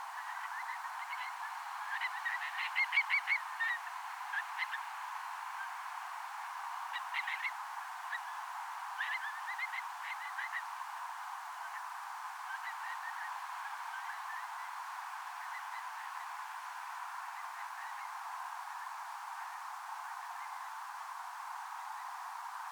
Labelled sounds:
Eurasian Curlew (Numenius arquata)
- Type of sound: Calls during night migration, flight call
- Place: Savigny-sur-Orge, Essonne, Île-de-France, France
- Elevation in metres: 50
- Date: 2019-05-10 01:30
- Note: During night migration. High in the sky. 1 bird minimum. 1h15